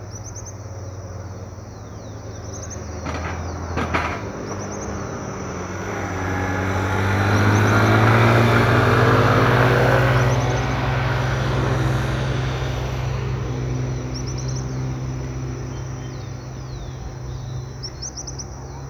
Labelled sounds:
Tropical Kingbird (Tyrannus melancholicus)